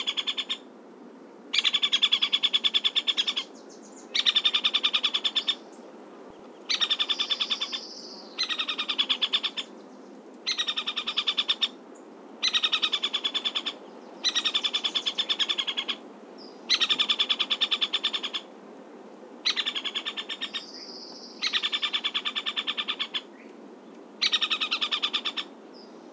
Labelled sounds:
Hairy Woodpecker (Leuconotopicus villosus)
- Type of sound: call